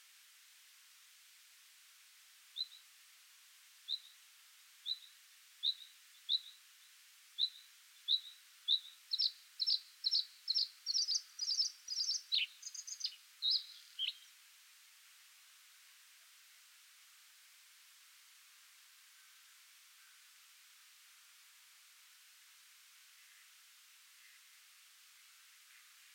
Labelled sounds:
Bluethroat (Luscinia svecica)
- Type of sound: song